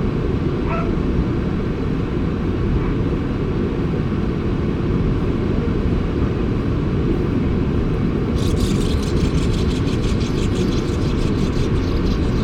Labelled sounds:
Sand Martin (Riparia riparia)